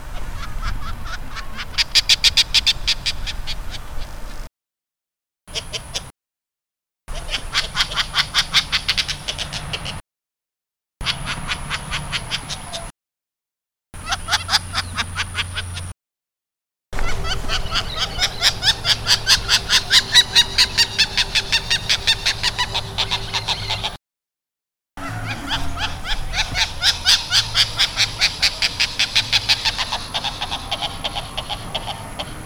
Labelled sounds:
Wattled Jacana (Jacana jacana)
- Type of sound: call
- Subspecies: hypomelaena
- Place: Soná, Soná, Provincia de Veraguas, Panama
- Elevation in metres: 50
- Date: 2015-08-04 10:30